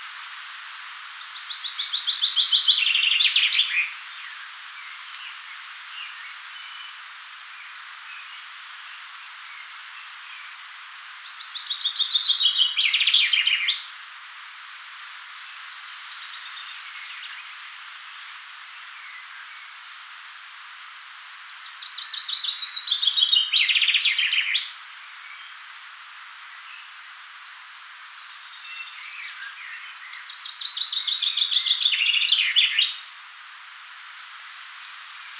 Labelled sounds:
Common Chaffinch (Fringilla coelebs)
- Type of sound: song